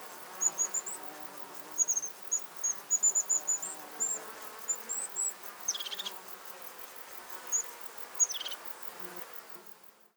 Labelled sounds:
European Crested Tit (Lophophanes cristatus)
- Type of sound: call